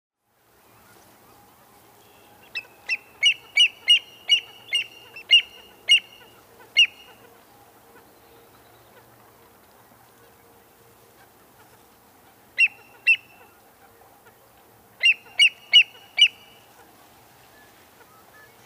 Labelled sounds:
American Avocet (Recurvirostra americana)
- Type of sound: call
- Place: Cheyenne Bottoms, Barton County, Kansas, United States
- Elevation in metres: 550
- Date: 2015-05-24 14:06
- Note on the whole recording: pair together feeding in shallow water is approached closely by third feeding avocet, one chases third bird off contact calls in background are also from avocets